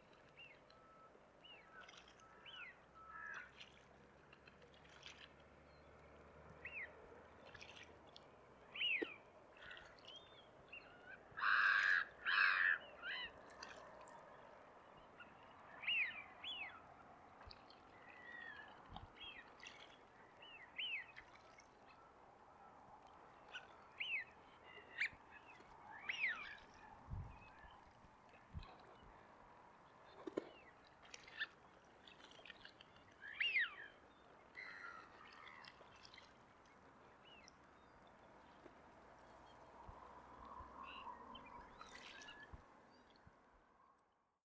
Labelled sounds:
Eurasian Wigeon (Mareca penelope)
- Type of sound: call